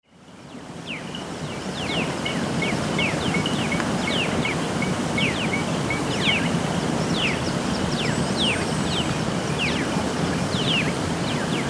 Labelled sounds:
Black-chested Mountain Tanager (Cnemathraupis eximia)
- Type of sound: dawn song
- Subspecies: cyanocalyptra
- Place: Morona-Santiago: Páramo de Matanga, Ecuador
- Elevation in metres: 3120
- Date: 1996-02-10 06:20